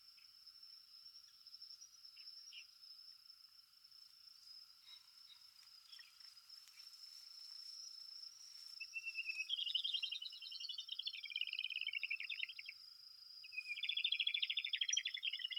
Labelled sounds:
Rufous-tailed Robin (Larvivora sibilans)